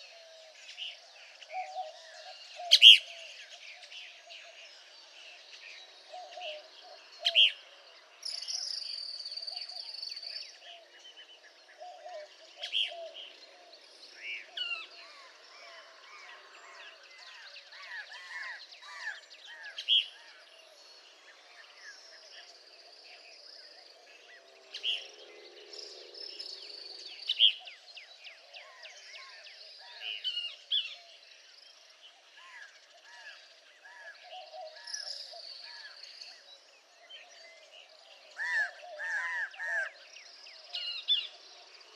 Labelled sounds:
Cassin's Kingbird (Tyrannus vociferans)
- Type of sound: call